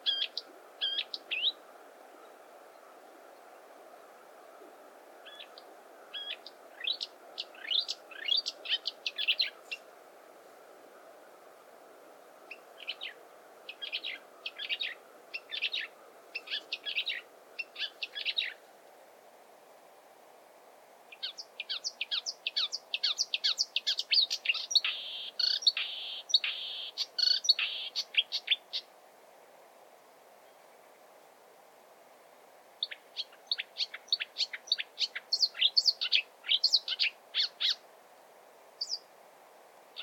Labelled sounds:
Marsh Warbler (Acrocephalus palustris)
- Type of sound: song